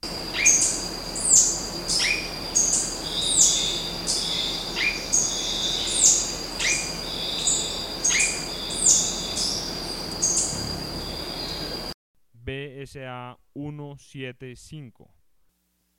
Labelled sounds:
Lazuline Sabrewing (Campylopterus falcatus)
- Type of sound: song
- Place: PNN Picachos, San vicente del Caguán, Caquetá, Colombia
- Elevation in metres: 1300